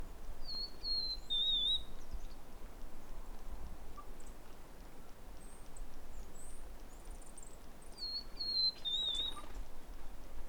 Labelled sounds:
Buff-breasted Mountain Tanager (Dubusia taeniata)
- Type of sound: song
- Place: Parque Nacional Cajas, Azuay, Ecuador
- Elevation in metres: 3900
- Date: 2011-04-28 10:37
- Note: In a marshy, mossy area but pointing the mic into a sizable stand of adjacent forest